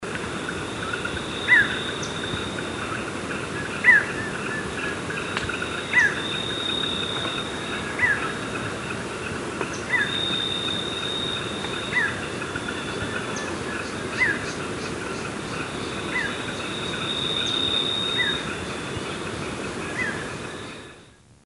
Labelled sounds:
Barred Forest Falcon (Micrastur ruficollis)
- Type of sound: song
- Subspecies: zonothorax
- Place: Zamora-Chinchipe: Chinapinza at 1700 m, Ecuador
- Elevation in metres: 1700
- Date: 1990-09-21 5:30